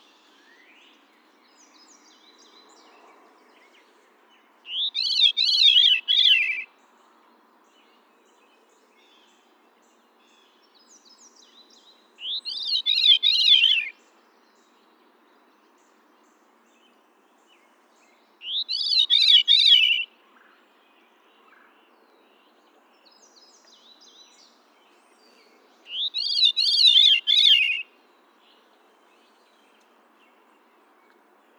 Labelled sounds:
Veery (Catharus fuscescens)